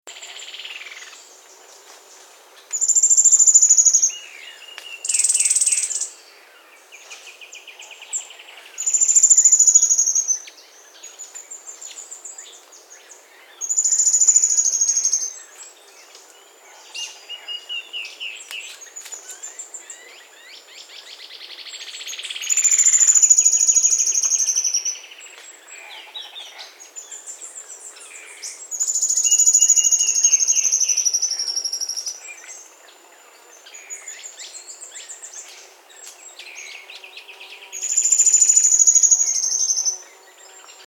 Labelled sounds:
Rufous-backed Stipplethroat (Epinecrophylla haematonota)
- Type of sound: song
- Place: Rio Caura south of Maripa, Bolivar, Venezuela
- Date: 2007-01-06 11:30